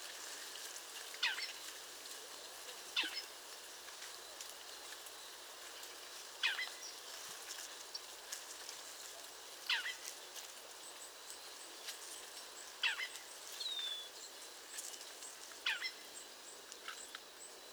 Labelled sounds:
White-throated Towhee (Melozone albicollis)
- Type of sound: call
- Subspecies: albicollis
- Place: SAn Agustin Etla, Lombriabono, Mexico
- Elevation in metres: 1700
- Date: 2023-06-04 18:02